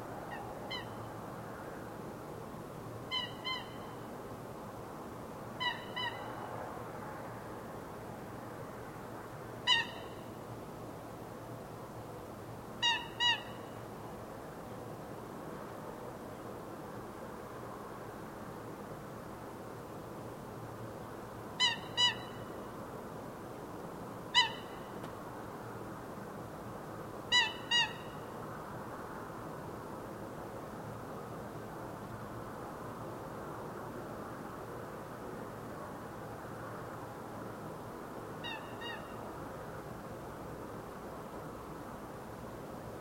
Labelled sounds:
Eurasian Coot (Fulica atra)